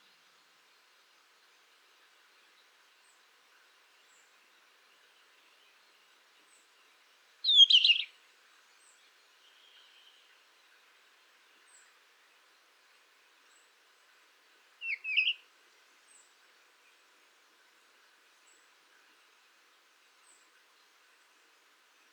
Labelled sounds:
Yellow-rumped Flycatcher (Ficedula zanthopygia)
- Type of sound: song